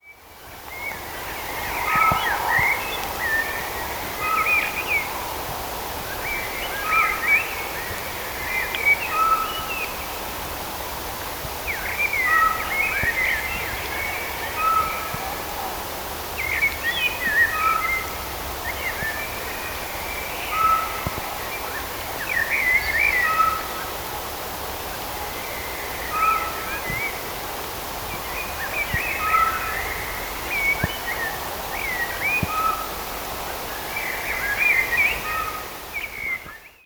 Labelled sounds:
Eurasian Pygmy Owl (Glaucidium passerinum)
- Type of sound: song
- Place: Bladmyrans Naturreservat Gävle, Gävle Municipality, Gavleborg County, Sweden
- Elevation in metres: 20
- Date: 2023-04-09 20:00